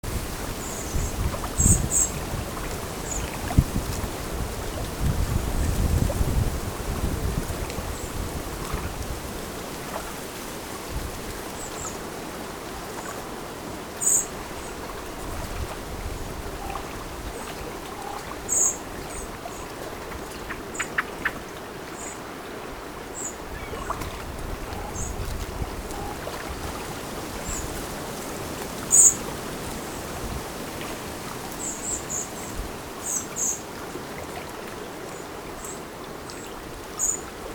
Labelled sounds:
Common Blackbird (Turdus merula)
- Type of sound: call
- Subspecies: aterrimus
- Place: Alushta, Krym, Russian Federation
- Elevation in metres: 160
- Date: 2016-08-06 08:00